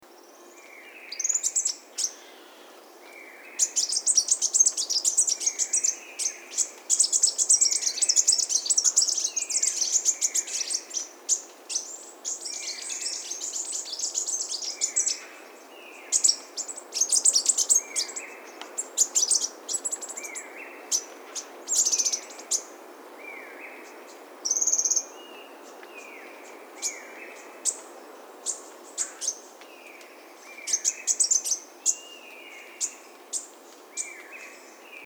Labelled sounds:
Green-tailed Sunbird (Aethopyga nipalensis)
- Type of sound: call, song
- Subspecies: koelzi
- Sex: male
- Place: Mishmi Hills, rd up to Muyudia hotel, Arunachal Pradesh, India
- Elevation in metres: 2300
- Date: 2013-04-10 10:09
- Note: One male at the beginning of the cut is joined towards the middle by a second male. Both vocalising